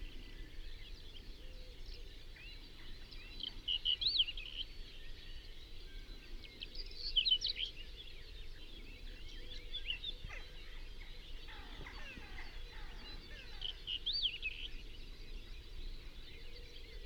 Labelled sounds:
Whinchat (Saxicola rubetra)
- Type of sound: song